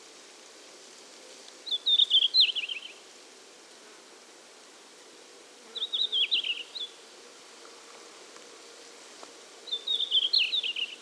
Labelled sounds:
Red-flanked Bluetail (Tarsiger cyanurus)
- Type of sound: song
- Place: Slyudyansky District, Irkutskaya oblast, Russian Federation
- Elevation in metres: 500
- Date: 2019-06-26 05:00